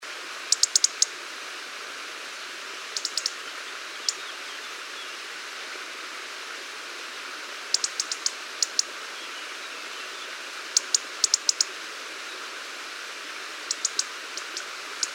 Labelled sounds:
European Robin (Erithacus rubecula)
- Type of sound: call
- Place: Fageda de la Grevolosa, Osona, Catalunya, Spain
- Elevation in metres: 1000
- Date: 2019-07-16 08:30
- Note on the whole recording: Adult showing a very nervous behavior, constantly changes their position. Carries food in its beak